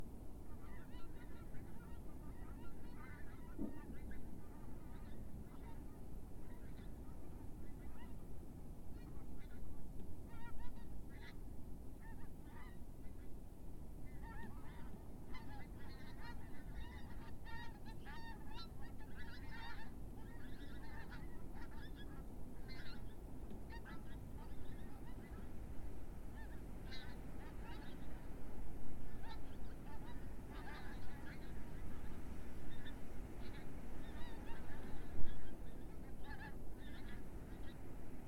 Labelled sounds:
Pink-footed Goose (Anser brachyrhynchus)
- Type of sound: call, flight call, nocturnal flight call
- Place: Flamborough, East Riding of Yorkshire, England, United Kingdom
- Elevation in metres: 50
- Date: 2020-10-27 17:38